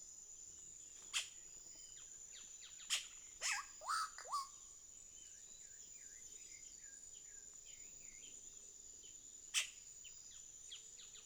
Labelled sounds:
Yellow-rumped Cacique (Cacicus cela)